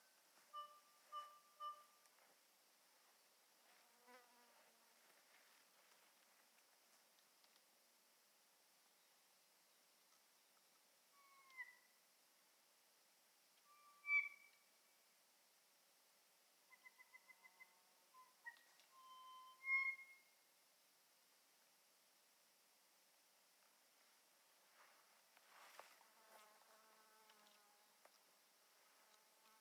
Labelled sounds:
North Island Kokako (Callaeas wilsoni)
- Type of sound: song